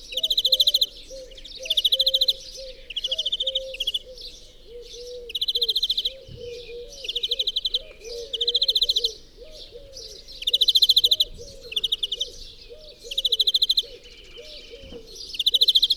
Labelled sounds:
European Greenfinch (Chloris chloris)
- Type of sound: song